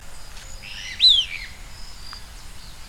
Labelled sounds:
Northern Scrub Flycatcher (Sublegatus arenarum)
- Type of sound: song?
- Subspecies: glaber
- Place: Morrocoy NP, Falcon 0 -, Venezuela
- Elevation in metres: 100
- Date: 2003-07-27 06:00